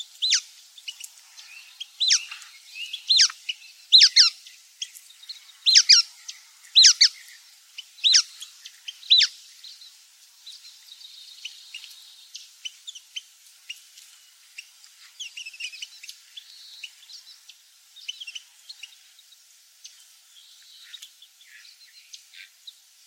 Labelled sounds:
Brown-headed Nuthatch (Sitta pusilla)
- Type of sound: call